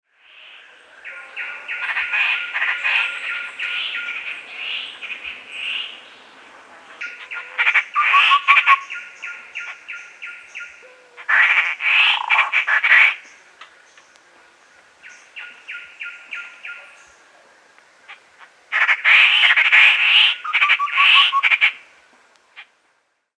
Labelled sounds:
Fluffy-backed Tit-Babbler (Macronus ptilosus)
- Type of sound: call
- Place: To Daeng, Thailand
- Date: 2003-07-21